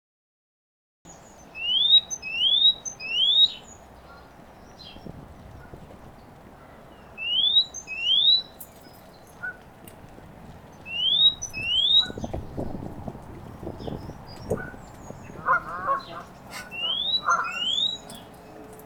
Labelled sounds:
Great Tit (Parus major)
- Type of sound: call
- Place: Great Britain (near Saint Mellons), Cardiff, Wales, United Kingdom
- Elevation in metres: 10
- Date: 2021-02-25 10:50
- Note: bird calling, low in mature trees surrounded by thick vegetation including brambles and reeds in urban parkland. The recording has been filtered to remove background noise